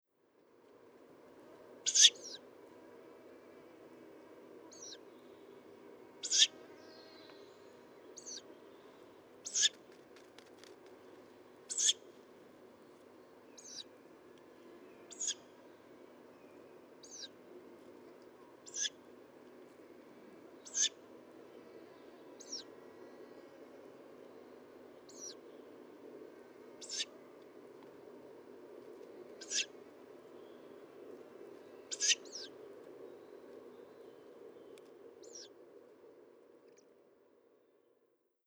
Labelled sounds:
Ural Owl (Strix uralensis)
- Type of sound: begging call
- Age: juvenile
- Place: Filipstad, Värmlands län, Sweden
- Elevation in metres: 140
- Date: 2018-06-01 23:04